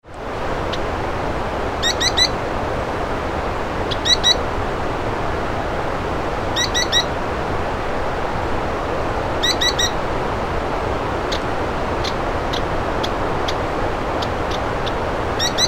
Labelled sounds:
Azara's Spinetail (Synallaxis azarae)
- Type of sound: call?
- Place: below Sina, Puno, Peru
- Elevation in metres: 2700
- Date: 2011-05-05 6:50